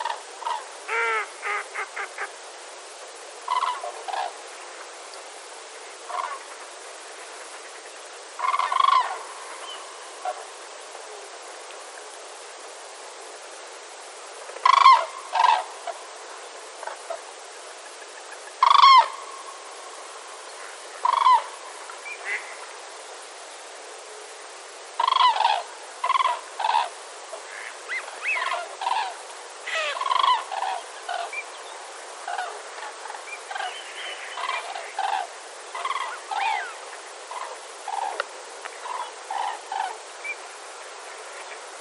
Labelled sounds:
Common Crane (Grus grus)
- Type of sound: flight call